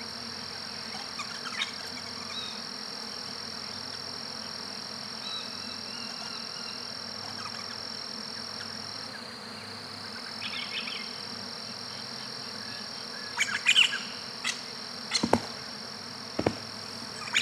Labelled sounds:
Eastern Rosella (Platycercus eximius)
- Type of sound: call